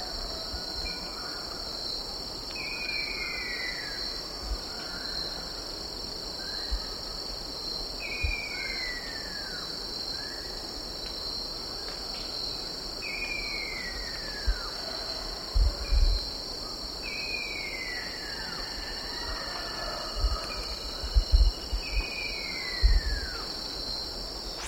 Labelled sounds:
Great Eared Nightjar (Lyncornis macrotis)
- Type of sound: song